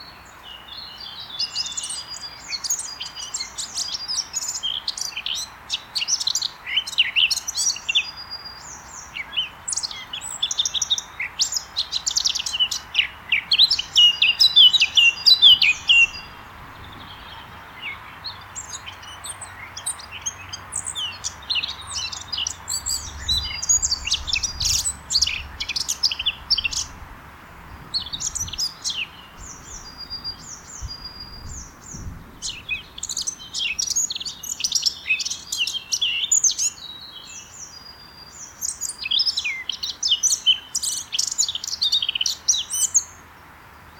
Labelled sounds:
Eurasian Blackcap (Sylvia atricapilla)
- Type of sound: song
- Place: Laakdal, Antwerpen, Vlaanderen, Belgium
- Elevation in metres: 30
- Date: 2017-04-22 11:50